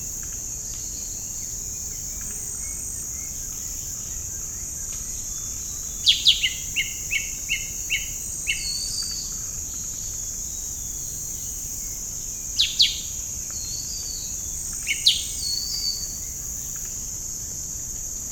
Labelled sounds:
Lesser Green Leafbird (Chloropsis cyanopogon)
- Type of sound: call